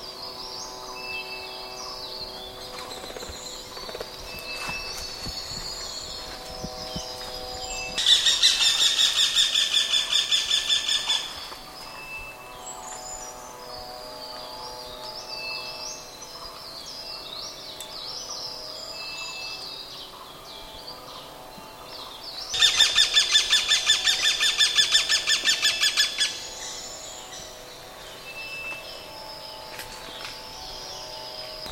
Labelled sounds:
Maroon Woodpecker (Blythipicus rubiginosus)
- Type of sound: alarm call, call
- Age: adult
- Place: Mount Kerinci, West Sumatra, Sumatra, Indonesia
- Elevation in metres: 2100
- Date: 2016-04-14 11:00
- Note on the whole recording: Two birds moving about the trees around us chasing each other